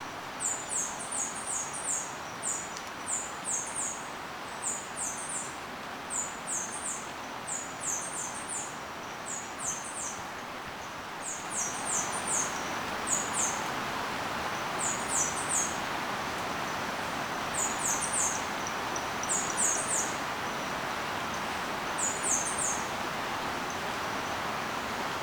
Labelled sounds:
Olive Finch (Arremon castaneiceps)
- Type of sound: song
- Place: Reserva Natural río Ñambí, Vereda el Barro, Altaquer, Barbacoas, Nariño., Colombia
- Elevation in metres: 1300
- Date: 2014-01-24 09:30
- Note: Second part of AMBI _1384.Distance: 20 m to mic. ID accurancy: 100%. Habitat: Dense understory of low montane rain forest. Code: NAMBI _1386. TASCAM DR 100 MKII with Sennheiser ME 66